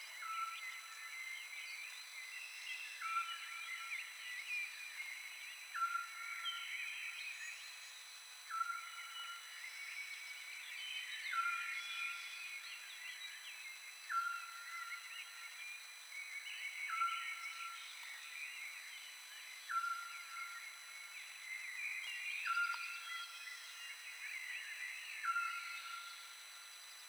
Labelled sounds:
Eurasian Scops Owl (Otus scops)
- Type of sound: song
- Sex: male
- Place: Gap, Hautes-Alpes, Provence-Alpes-Côte d'Azur, France
- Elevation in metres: 750
- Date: 2020-04-28 05:30